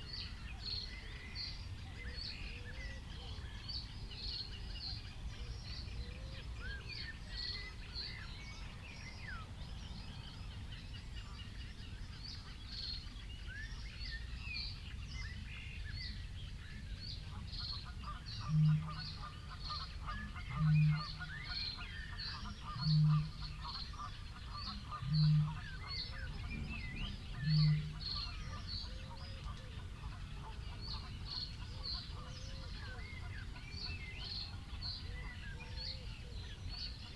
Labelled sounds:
Eurasian Bittern (Botaurus stellaris)
- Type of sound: song